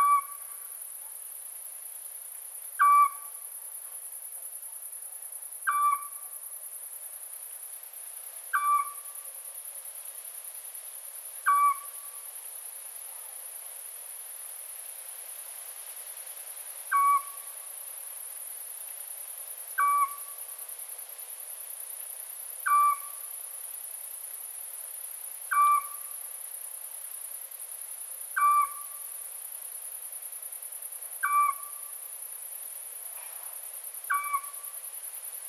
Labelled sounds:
Eurasian Scops Owl (Otus scops)
- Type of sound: song